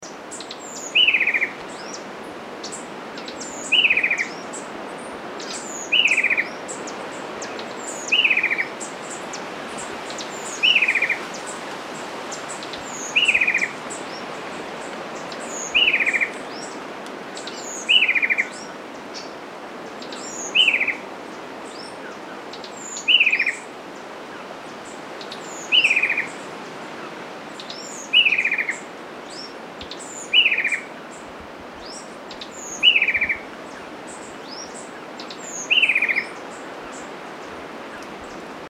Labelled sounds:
White-breasted Wood Wren (Henicorhina leucosticta)
- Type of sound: call
- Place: Mucajaí, State of Roraima, Brazil
- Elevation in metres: 950
- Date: 2019-02-17 07:00